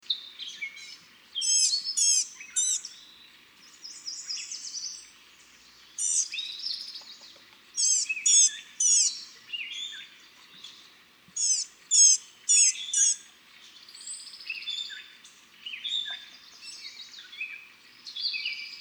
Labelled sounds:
Blue-grey Gnatcatcher (Polioptila caerulea)
- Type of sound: song
- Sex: male
- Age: adult
- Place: Lancy Brook Wetlands Brookline / Mason, Hillsborough County, New Hampshire, United States
- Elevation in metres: 110
- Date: 2020-05-25 14:30